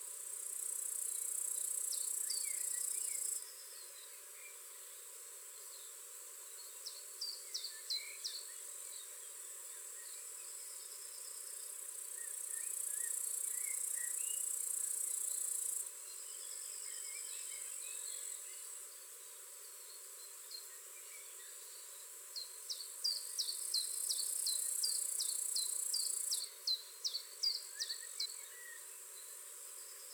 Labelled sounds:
Common Chiffchaff (Phylloscopus collybita)